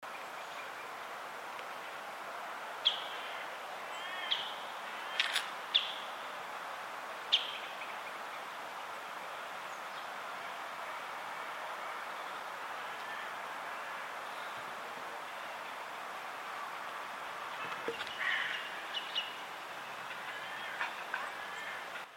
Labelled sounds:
Syrian Woodpecker (Dendrocopos syriacus)
- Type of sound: call
- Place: İstanbul - Sarıyer - Emirgan İstinye, Turkey
- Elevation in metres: 75
- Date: 2008-12-23 13:00